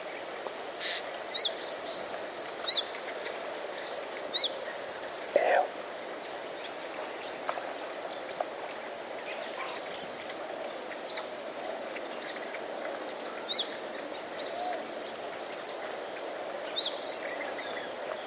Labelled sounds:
Indian Robin (Copsychus fulicatus)
- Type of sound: call
- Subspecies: orientalis
- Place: Sinhagad valley, Pune, Maharashtra, India
- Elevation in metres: 750
- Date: 2011-01-28 08:45